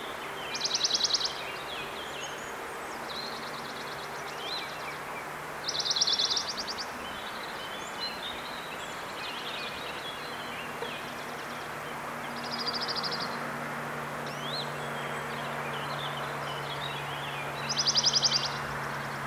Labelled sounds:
Western Bonelli's Warbler (Phylloscopus bonelli)